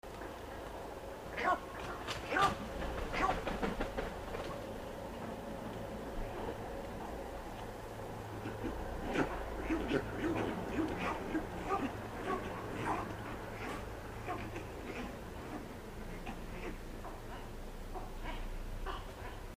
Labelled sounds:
Northern Bald Ibis (Geronticus eremita)
- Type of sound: call
- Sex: female, male
- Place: frontera, cádiz, andalucía, Spain
- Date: 2017-03-01